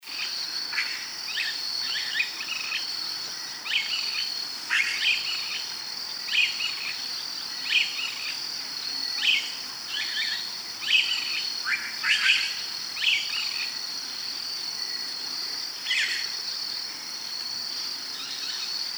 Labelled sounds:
Boat-billed Flycatcher (Megarynchus pitangua)
- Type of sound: dawn song
- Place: RPPN Serra Bonita, Camacan, BA, Brazil
- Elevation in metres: 850
- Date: 1999-04-30 05:50
- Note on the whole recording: secondary humid forest